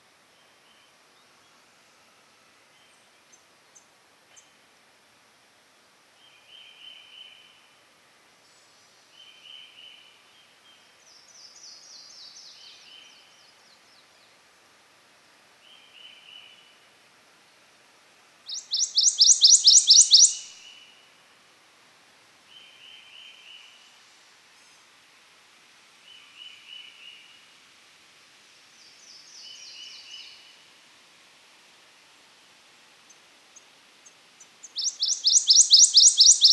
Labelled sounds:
Prothonotary Warbler (Protonotaria citrea)